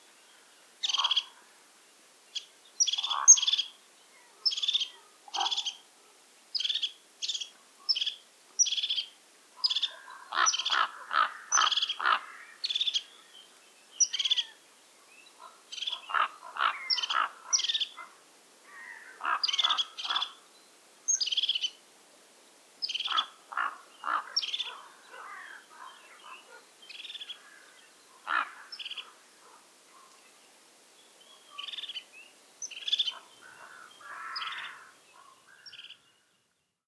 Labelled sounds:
European Crested Tit (Lophophanes cristatus)
- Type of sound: song